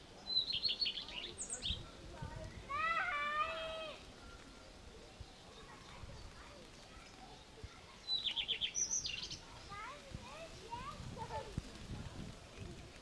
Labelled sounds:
Common Redstart (Phoenicurus phoenicurus)
- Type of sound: song
- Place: Mescherin, Nord (near Mescherin), policki, Brandenburg, Germany
- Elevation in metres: 10
- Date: 2022-05-27 19:00